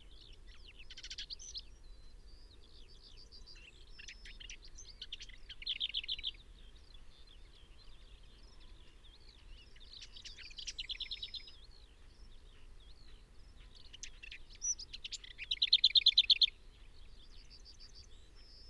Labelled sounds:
Lesser Whitethroat (Curruca curruca)
- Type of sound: song